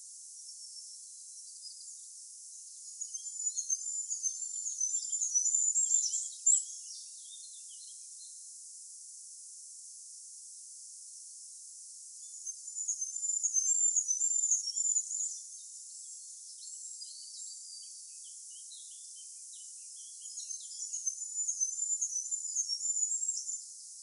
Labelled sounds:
Goldcrest (Regulus regulus)
- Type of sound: song